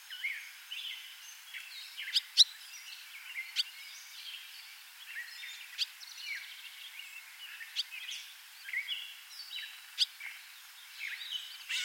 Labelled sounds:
Barn Swallow (Hirundo rustica)